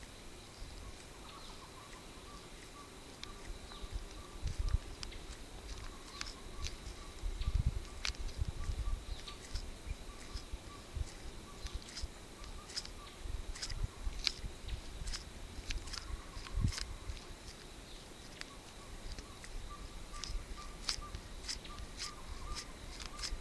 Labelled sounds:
Mountain Pygmy Owl (Glaucidium gnoma)
- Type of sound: song
- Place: Hunter Canyon, Cochise County, Arizona, United States
- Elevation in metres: 1900
- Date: 2015-09-05 18:40